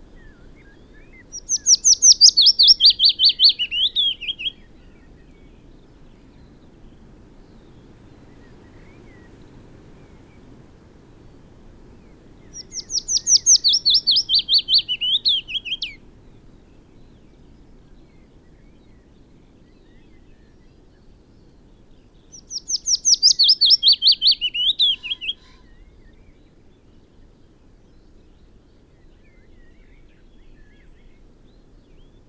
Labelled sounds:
Willow Warbler (Phylloscopus trochilus)
- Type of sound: song